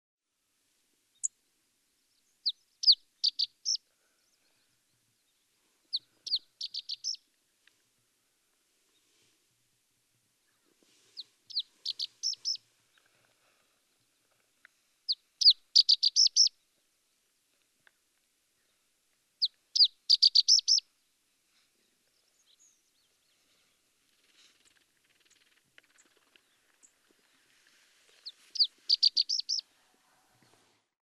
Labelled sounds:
Tibetan Bunting (Emberiza koslowi)